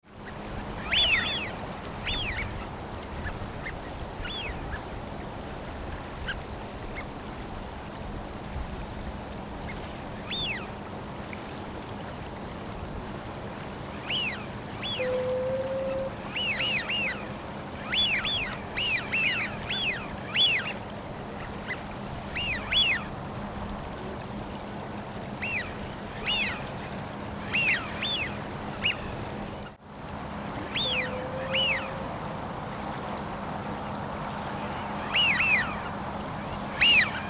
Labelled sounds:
Eurasian Wigeon (Mareca penelope)
- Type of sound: call
- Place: Thames Path, Rainham, Essex, United Kingdom
- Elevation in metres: 1
- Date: 2009-01-08 17:30
- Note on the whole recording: Several birds feeding along shoreline after dark. Foghorn in background